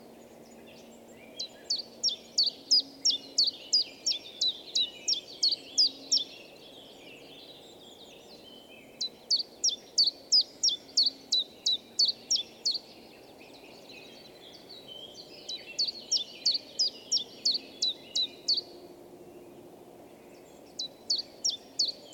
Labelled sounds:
Common Chiffchaff (Phylloscopus collybita)
- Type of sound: song
- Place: Gmina Rydzyna (near Tarnowałąka), leszczyński, Greater Poland Voivodeship, Poland
- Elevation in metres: 90
- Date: 2022-04-19 06:15
- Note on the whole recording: Small ash - alder forest. No edit. Recorder Zoom H5 + Sennheiser MKE 600